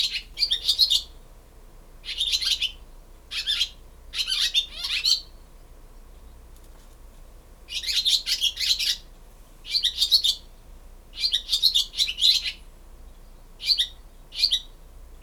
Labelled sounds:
Barn Swallow (Hirundo rustica)
- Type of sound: call
- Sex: male
- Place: Ryedale District (near Helperthorpe), North Yorkshire, England, United Kingdom
- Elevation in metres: 80
- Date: 2011-08-03 05:17
- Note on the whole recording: Barn swallow calls ... not filtered ... open mics